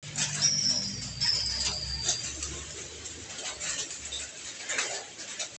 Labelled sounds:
Tropical Kingbird (Tyrannus melancholicus)
- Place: Los Esteros (near Manta), Manta, Manabí, Ecuador
- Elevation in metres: 20
- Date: 2021-12-09 16:16